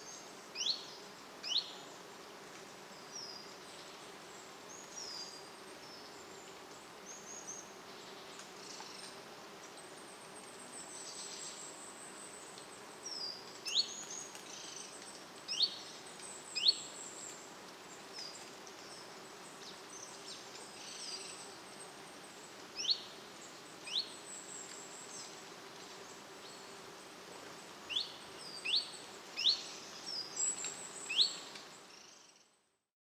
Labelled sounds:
Common Chiffchaff (Phylloscopus collybita)
- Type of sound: call